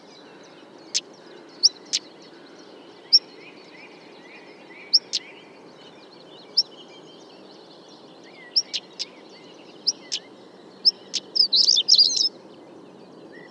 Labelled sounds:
European Stonechat (Saxicola rubicola)